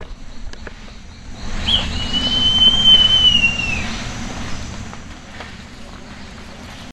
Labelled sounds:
Great Curassow (Crax rubra)
- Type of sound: call
- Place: Las Esquinas Rainforest Lodge, Puntarenas, Costa Rica
- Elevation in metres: 260
- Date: 2017-05-13 8:30
- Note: Male calling, minutes later female came to it